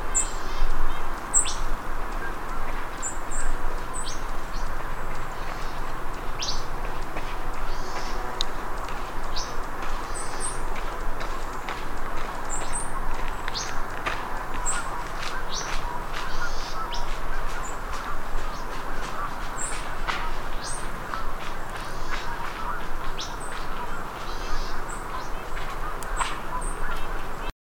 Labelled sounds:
White-crowned Sparrow (Zonotrichia leucophrys)
- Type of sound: flight call